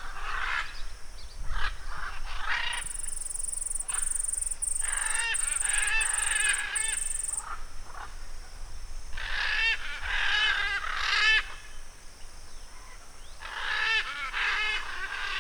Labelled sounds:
Gilded Sapphire (Hylocharis chrysura)
- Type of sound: song